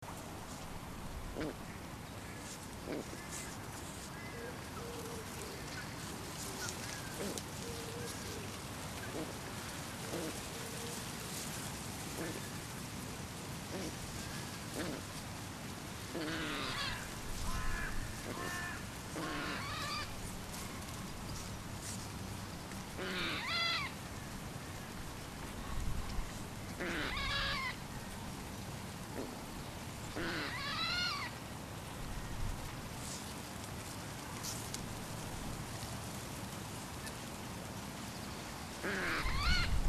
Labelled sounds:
Water Rail (Rallus aquaticus)
- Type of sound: call
- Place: Lakenheath, Suffolk, United Kingdom
- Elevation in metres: 100
- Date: 2010-04-06